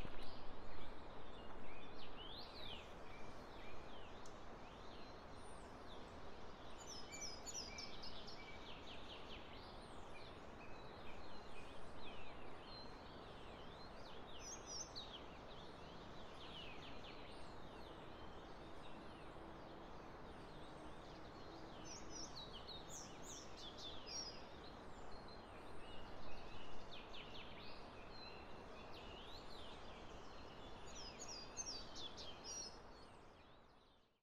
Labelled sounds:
Semicollared Flycatcher (Ficedula semitorquata)
- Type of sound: song